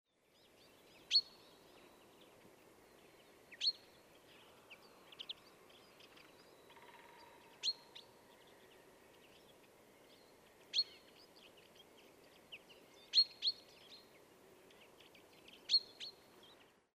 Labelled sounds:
Common Chaffinch (Fringilla coelebs)
- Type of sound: call
- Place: Kopna Góra, Podlaskie Voivodeship, Poland
- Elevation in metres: 150
- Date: 2021-03-27 07:00
- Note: habitat: coniferous forest with many clearcutted patches by the forestry